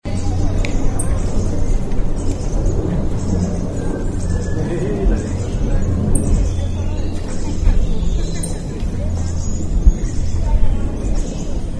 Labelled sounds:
Mountain Velvetbreast (Lafresnaya lafresnayi)
- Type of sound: call
- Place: Parque Natural Chicaque, Colombia
- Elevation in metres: 2200
- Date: 2009-08-08 10:00
- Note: calls female